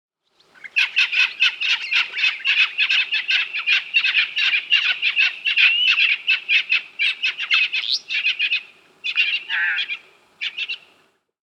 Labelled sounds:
Eastern Bluebonnet (Northiella haematogaster)
- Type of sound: call
- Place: Bowra Station, near Cunnamulla, Queensland, Australia
- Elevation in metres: 200
- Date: 2018-08-20 08:30
- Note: Flock of about 12 birds